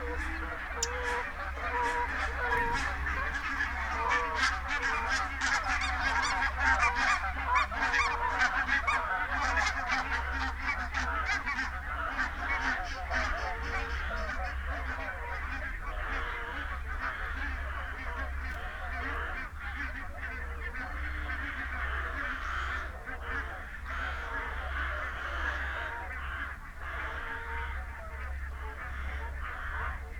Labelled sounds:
Rook (Corvus frugilegus)